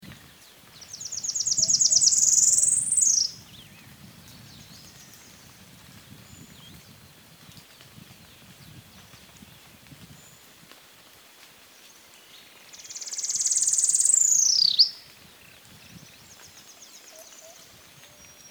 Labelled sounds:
Tropical Parula (Setophaga pitiayumi)
- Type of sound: song
- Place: Serra de Itabirito, Itabirito, Minas Gerais, Brazil
- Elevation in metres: 1400
- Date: 2010-11-12 06:00